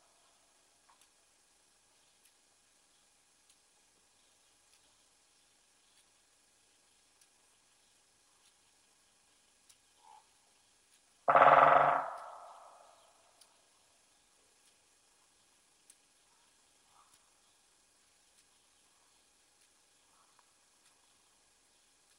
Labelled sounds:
Great Spotted Woodpecker (Dendrocopos major)